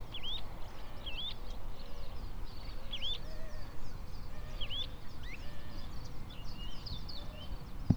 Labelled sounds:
Semipalmated Plover (Charadrius semipalmatus)
- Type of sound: call
- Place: Paul da Pedreira do Cabo Da Praia, Praia da Vitória, Azores, Portugal
- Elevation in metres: 0
- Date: 2022-05-09 19:22